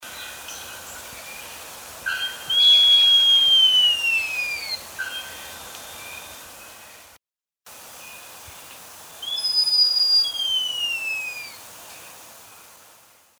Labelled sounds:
Sharpbill (Oxyruncus cristatus)
- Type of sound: song
- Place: Intervales State Park. Carmo road, Brazil
- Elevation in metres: 600
- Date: 1997-08-21 14:04
- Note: Humid forest. Two takes (about 60 secs cut out)